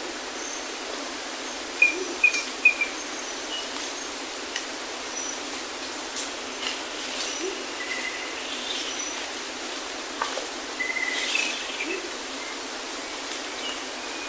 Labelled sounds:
Amazonian Motmot (Momotus momota)
- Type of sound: subsong